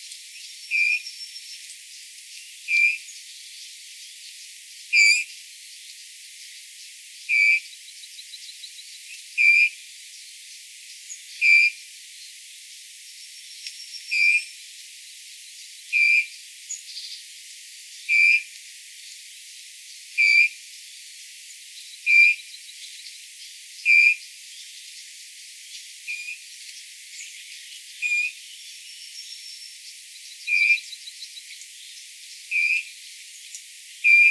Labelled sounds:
Eurasian Bullfinch (Pyrrhula pyrrhula)